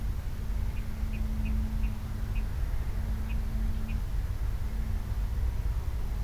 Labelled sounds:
Water Rail (Rallus aquaticus)
- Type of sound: nocturnal flight call
- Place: Wijgmaal, Vlaams-Brabant, Vlaanderen, Belgium
- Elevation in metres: 20
- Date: 2020-05-09 02:30